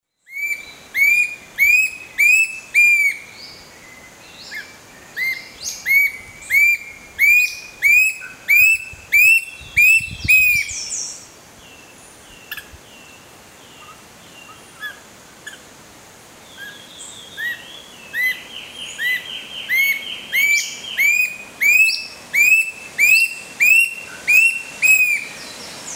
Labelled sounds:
Grey-hooded Attila (Attila rufus)
- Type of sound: song
- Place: Intervales State Park, Guapiara, São Paulo State, Brazil
- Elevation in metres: 850
- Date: 2012-11-26 06:30